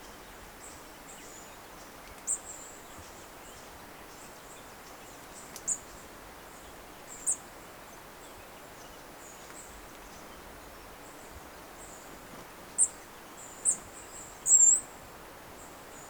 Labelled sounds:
Madeira Firecrest (Regulus madeirensis)
- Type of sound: call
- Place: Lamaçeiros, Madeira, Portugal
- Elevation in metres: 420
- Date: 2016-05-04 12:55